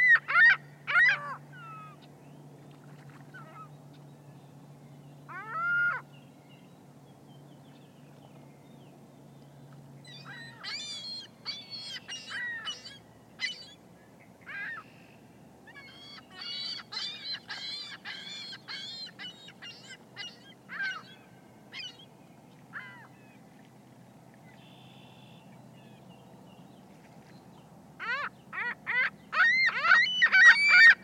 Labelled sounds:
Ring-billed Gull (Larus delawarensis)
- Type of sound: song